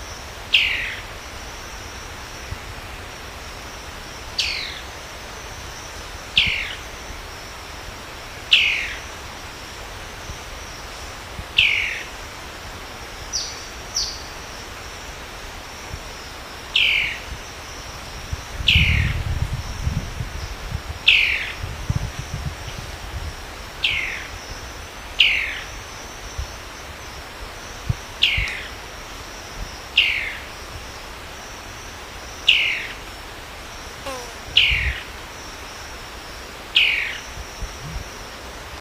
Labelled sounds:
Spot-backed Antshrike (Hypoedaleus guttatus)
- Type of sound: call